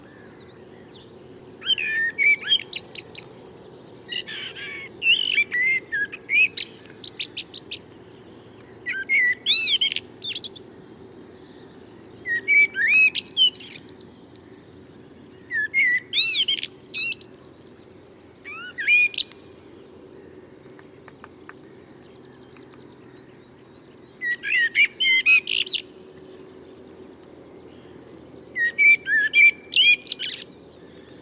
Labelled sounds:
Common Blackbird (Turdus merula)
- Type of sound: song
- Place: Zvejsola, Nagļu pagasts, Latvia
- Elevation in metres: 90
- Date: 2008-04-28 08:21